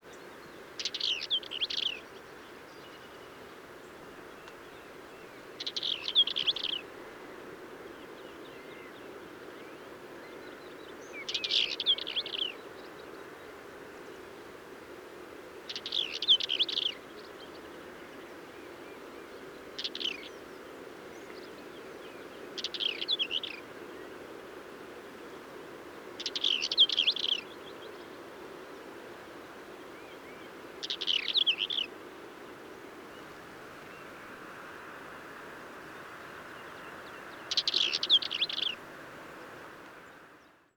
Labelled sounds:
Western Black-eared Wheatear (Oenanthe hispanica)
- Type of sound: song
- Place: Arribes del Duero, Miranda, Spain
- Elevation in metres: 650
- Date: 2013-03-31 10:21